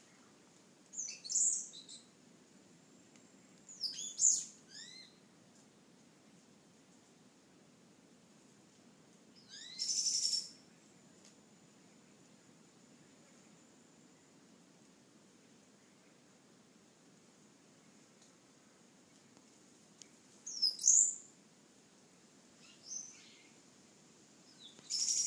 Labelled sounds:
Polynesian Starling (Aplonis tabuensis)
- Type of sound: song